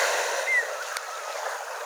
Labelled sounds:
Bonaparte's Gull (Chroicocephalus philadelphia)
- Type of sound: call
- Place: South Amboy, Middlesex County, New Jersey, United States
- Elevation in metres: 0
- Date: 2023-01-06 09:30